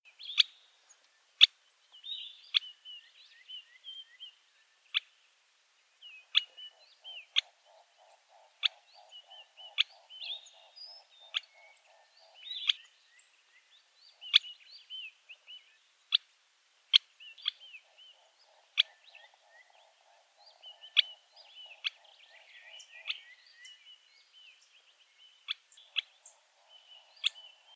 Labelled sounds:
African Goshawk (Accipiter tachiro)
- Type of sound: flight call
- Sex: male
- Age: adult
- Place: Ndlambe Local Municipality (near Bathurst), Western District, Eastern Cape, South Africa
- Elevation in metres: 110
- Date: 2021-08-07 08:30
- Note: Bird heard and seen calling from very high in the sky whilst flying over a thickly wooded valley early in the morning in late winter